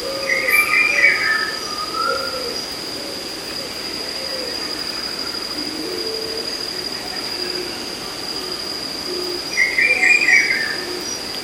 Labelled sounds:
Rufous-browed Peppershrike (Cyclarhis gujanensis)
- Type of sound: song
- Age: adult
- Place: Taquaral de Goiás, Taquaral de Goiás, Goiás, Brazil
- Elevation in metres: 750
- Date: 2022-01-05 6:05